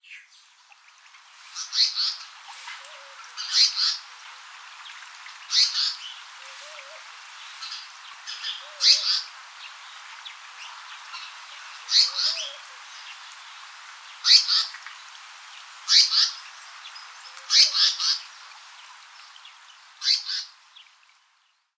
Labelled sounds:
African Paradise Flycatcher (Terpsiphone viridis)
- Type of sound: call
- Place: City of Matlosana (near Klerksdorp), Southern DC, North West, South Africa
- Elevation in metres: 1300
- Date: 2020-02-17 14:30